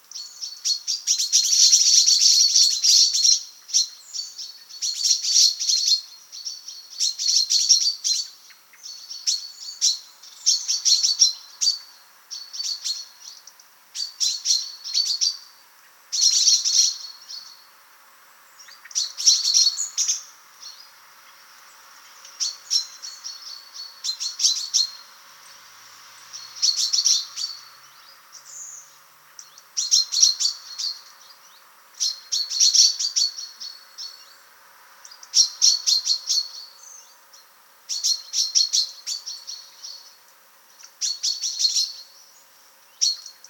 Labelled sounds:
Common Chaffinch (Fringilla coelebs)
- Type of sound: call, "ping", big flock
- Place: Armorique Natural Regional Park (near Ouessant), Finistère, Bretagne, France
- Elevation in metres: 30
- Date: 2021-11-11 08:00